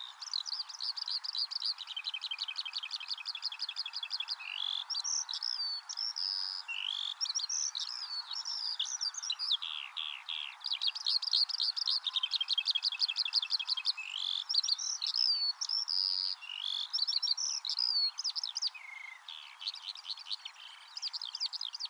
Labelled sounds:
Eurasian Skylark (Alauda arvensis)
- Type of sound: song